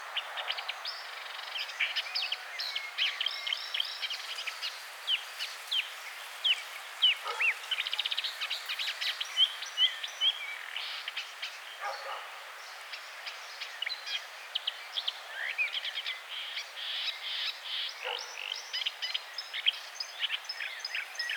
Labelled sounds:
Marsh Warbler (Acrocephalus palustris)
- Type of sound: song